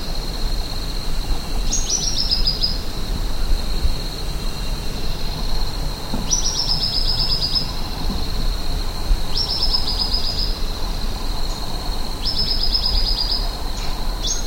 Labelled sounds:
Fork-tailed Sunbird (Aethopyga christinae)
- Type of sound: song